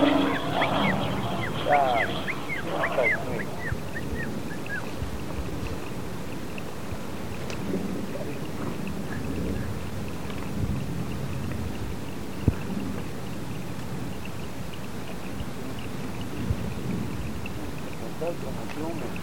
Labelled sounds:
Jameson's Snipe (Gallinago jamesoni)